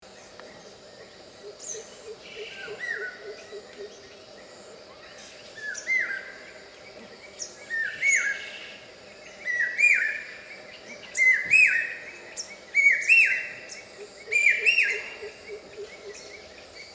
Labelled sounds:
Common Hawk-Cuckoo (Hierococcyx varius)
- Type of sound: song
- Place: Nilambur, Malappuram, Kerala, India
- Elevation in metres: 30
- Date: 2013-05-24 07:25